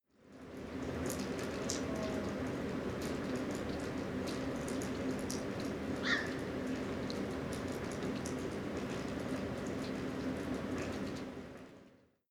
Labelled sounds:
Black-crowned Night Heron (Nycticorax nycticorax)
- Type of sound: flight call, nocturnal flight call
- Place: Castelnau-le-Lez, Hérault, Occitanie, France
- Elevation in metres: 40
- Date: 2020-04-23 00:30